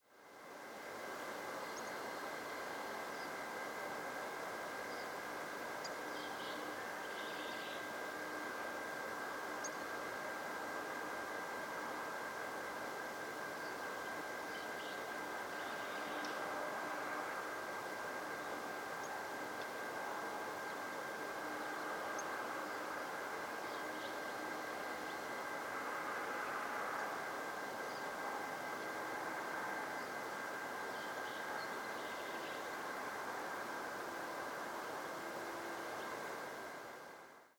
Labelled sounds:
Black Redstart (Phoenicurus ochruros)
- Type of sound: nocturnal flight call
- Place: Tarnos, Landes, Nouvelle-Aquitaine, France
- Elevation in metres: 40
- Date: 2022-03-29 05:15